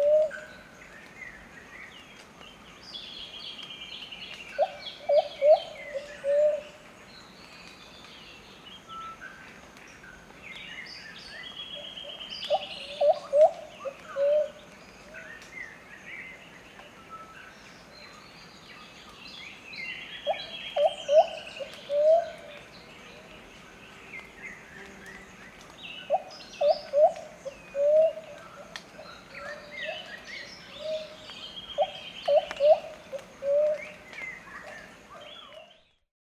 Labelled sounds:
Plumbeous Pigeon (Patagioenas plumbea)
- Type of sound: song